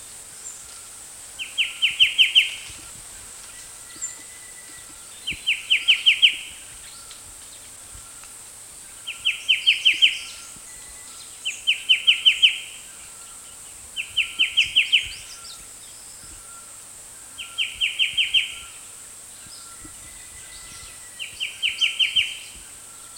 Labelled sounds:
Blyth's Shrike-babbler (Pteruthius aeralatus)
- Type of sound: song
- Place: Doi Suthep-Pui NP, Thailand
- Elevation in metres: 1500
- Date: 1986-01-30 10:55
- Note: One in canopy in open primary forest at 1500m